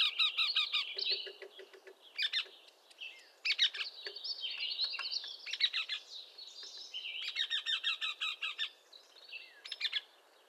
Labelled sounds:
Hairy Woodpecker (Leuconotopicus villosus)
- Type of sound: alarm call